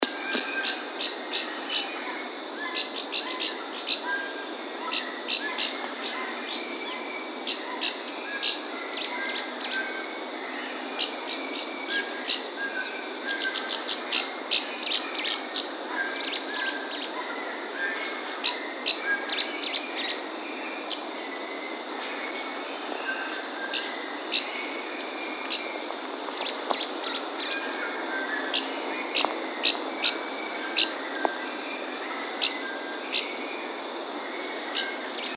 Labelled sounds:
Rufous-bellied Antwren (Isleria guttata)
- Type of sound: call
- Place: Serra do Navio, AP, Brazil
- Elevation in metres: 140
- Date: 2007-11-18 06:46